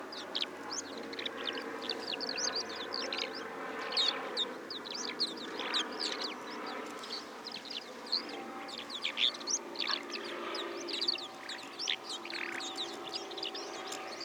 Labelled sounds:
Lapland Longspur (Calcarius lapponicus)
- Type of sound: call, flight call
- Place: Marck, Pas-de-Calais, Hauts-de-France, France
- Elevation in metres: 0
- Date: 2020-10-03 14:00